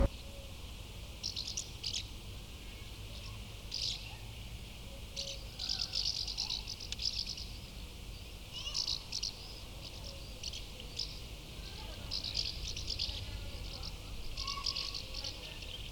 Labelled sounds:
Common House Martin (Delichon urbicum)
- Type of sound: flight call
- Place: Arrondissement d'Orléans (near Chécy), Loiret, Centre-Val de Loire, France
- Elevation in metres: 110
- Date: 2022-07-10 21:00